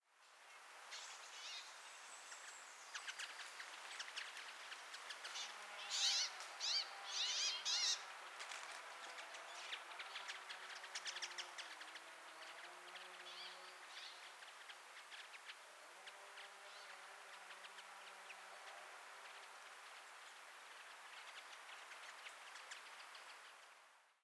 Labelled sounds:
Brambling (Fringilla montifringilla)
- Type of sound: flight call
- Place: Wisła, Powiat cieszyński, Śląskie, Poland
- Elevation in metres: 650
- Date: 2020-11-11 13:03
- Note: Mixed mountain forest, ME 66, ZOOM H5. High pass filter 1000 Hz 12 dB